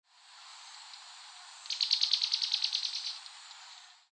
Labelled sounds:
Carruthers's Cisticola (Cisticola carruthersi)
- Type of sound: song
- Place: Dunga, Kisumu, Kenya
- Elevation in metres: 1100
- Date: 2017-12-02 18:00